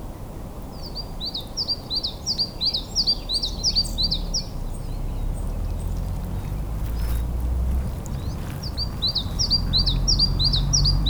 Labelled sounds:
Common Chiffchaff (Phylloscopus collybita)
- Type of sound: song